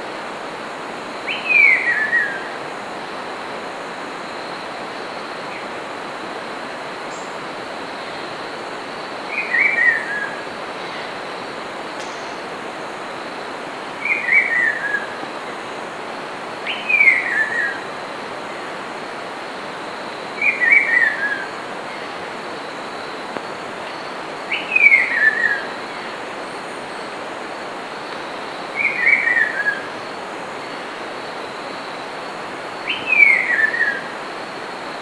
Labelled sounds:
Slate-colored Grosbeak (Saltator grossus)
- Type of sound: song